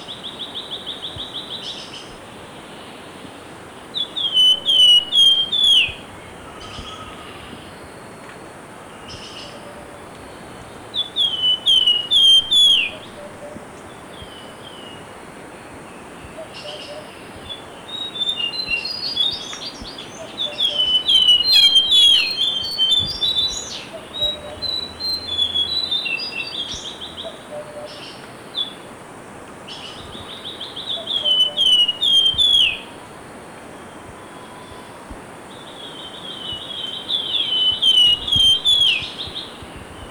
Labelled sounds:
Javan Fulvetta (Alcippe pyrrhoptera)
- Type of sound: song